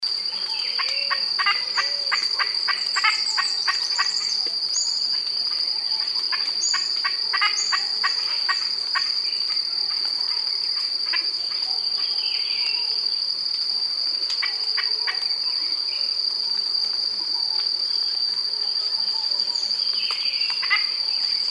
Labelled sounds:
Henna-capped Foliage-gleaner (Clibanornis rectirostris)
- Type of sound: song
- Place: Pirapora, MG. Córrego dos Ovos, Brazil
- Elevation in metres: 500
- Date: 2002-02-12 07:10
- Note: Gallery forest in caatinga. In vegetation along stream